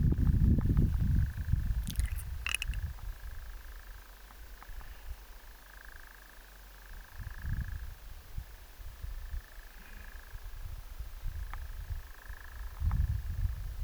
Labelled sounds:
Rufous-cheeked Nightjar (Caprimulgus rufigena)
- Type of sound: call